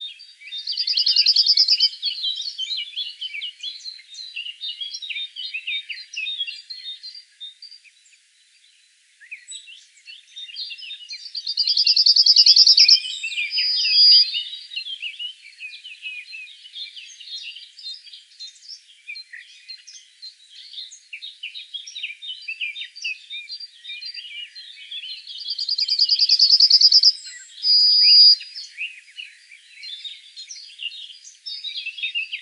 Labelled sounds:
Yellowhammer (Emberiza citrinella)
- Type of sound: song
- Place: Siebentischwald, Augsburg, Bavarian Swabia, Bavaria, Germany
- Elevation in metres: 500
- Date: 2013-05-25 08:30